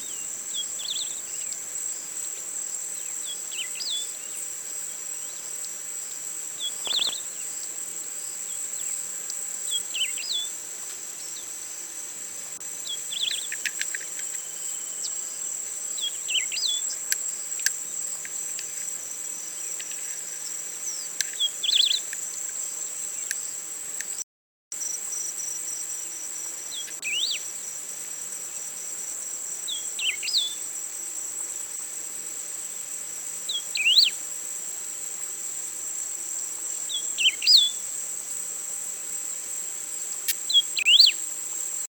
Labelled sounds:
Wedge-tailed Grass Finch (Emberizoides herbicola)
- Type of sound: song